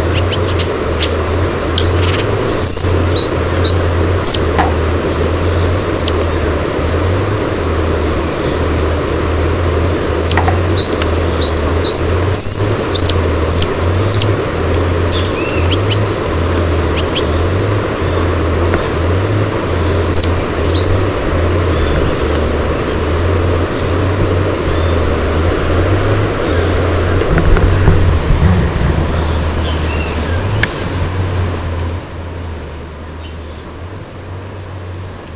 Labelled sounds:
Scaly-breasted Hummingbird (Phaeochroa cuvierii)
- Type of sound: song